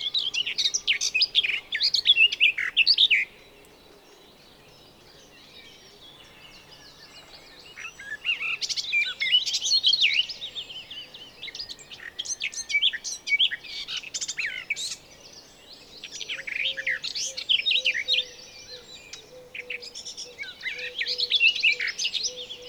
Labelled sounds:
Garden Warbler (Sylvia borin)